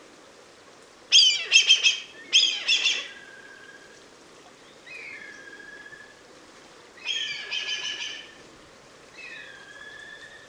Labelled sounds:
Black Kite (Milvus migrans)
- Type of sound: call
- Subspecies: lineatus
- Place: Urdgol, Chandmani, Khovd, Mongolia
- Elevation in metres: 1700
- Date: 2022-08-30 09:00